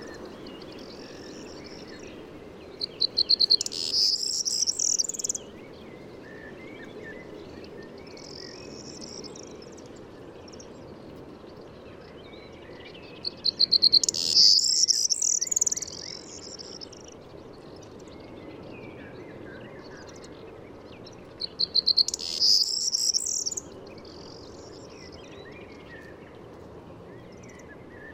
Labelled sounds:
Corn Bunting (Emberiza calandra)
- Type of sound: song